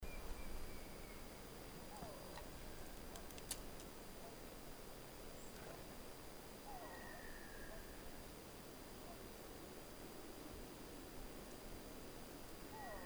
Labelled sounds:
Montezuma Quail (Cyrtonyx montezumae)
- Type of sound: call, song
- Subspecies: mearnsi
- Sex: female, male
- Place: Onion Saddle, Chiricahua Mountains, Cochise County, Arizona, United States
- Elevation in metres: 2200
- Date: 2013-04-21 07:05
- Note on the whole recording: this male was responding to the birds I had been taping originally, running closer to them (and me); both calls (standard male song-call and a guttural hoot) apparently made by this male in the context of some interaction with or pursuit of the female and rival male; song of original female in background; vocalizations quiet in first half of recording, best after 1:52 for about 30 seconds